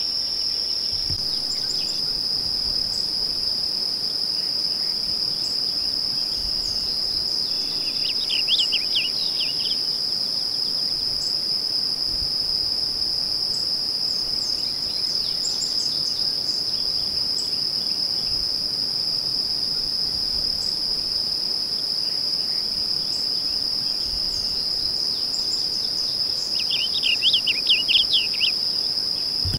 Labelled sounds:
Blue Grosbeak (Passerina caerulea)
- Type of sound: song